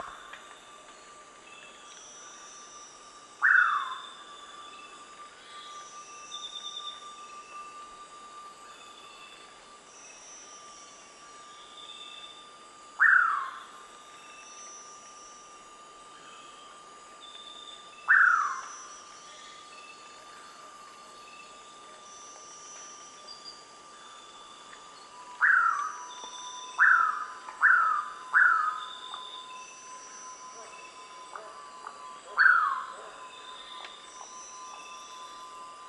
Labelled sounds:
Ocellated Poorwill (Nyctiphrynus ocellatus)
- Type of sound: song
- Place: Concessie Maderera, Nicolas Suarez, Departamento de Pando, Bolivia
- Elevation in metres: 320
- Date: 2021-10-13 19:01